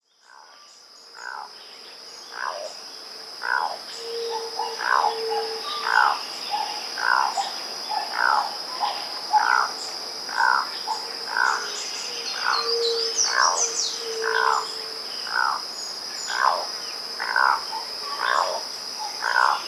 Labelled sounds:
Spot-billed Toucanet (Selenidera maculirostris)
- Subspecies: maculirostris
- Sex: male
- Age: adult
- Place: Paraje María Soledad, Dpto Gral Belgrano, Misiones, Argentina
- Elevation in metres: 340
- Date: 2022-12-09 07:30
- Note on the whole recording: Un individuo vocalizando en cercanías al centro de recepción de la Reserva Natural Privada Maynumby